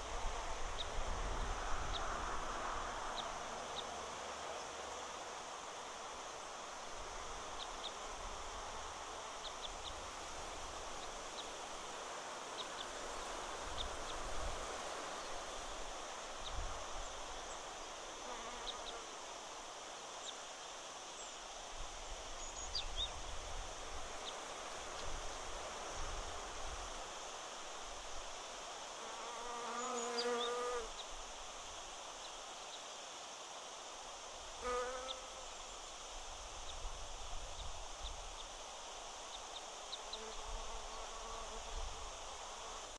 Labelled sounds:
Great Tit (Parus major)
- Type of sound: call